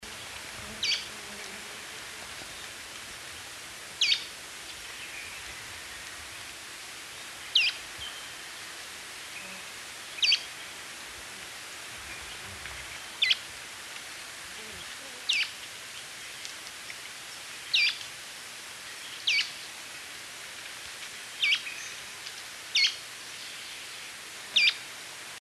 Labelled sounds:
Sooty-fronted Spinetail (Synallaxis frontalis)
- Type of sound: call
- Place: Parque Nacional Cavernas do Peruaçu, Januária, Minas Gerais, Brazil
- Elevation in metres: 750
- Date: 2003-08-06 10:45